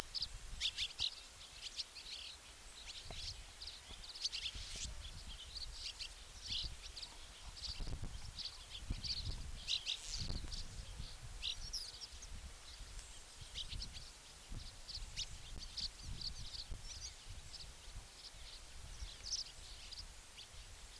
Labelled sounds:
Tree Swallow (Tachycineta bicolor)
- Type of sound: flight call
- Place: Clallam County, Washington, United States
- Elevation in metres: 0
- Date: 2020-08-10 10:16